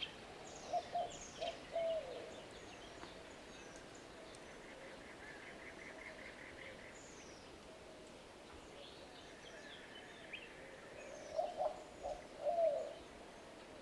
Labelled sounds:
White-winged Dove (Zenaida asiatica)
- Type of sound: call